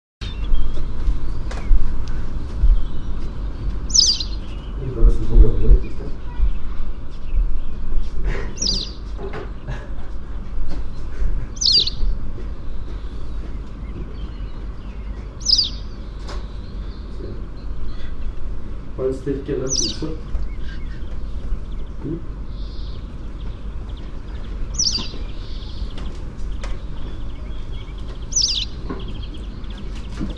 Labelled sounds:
White Wagtail (Motacilla alba)
- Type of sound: call
- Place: Tuft, Sande;Vestfold, Norway
- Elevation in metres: 80
- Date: 2009-04-11